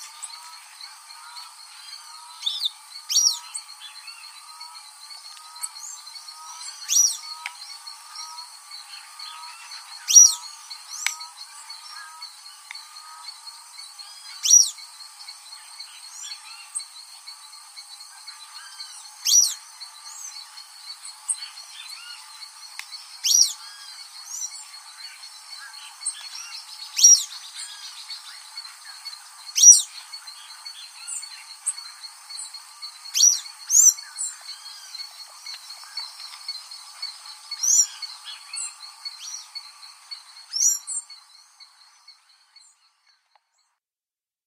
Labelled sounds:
Violaceous Euphonia (Euphonia violacea)
- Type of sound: call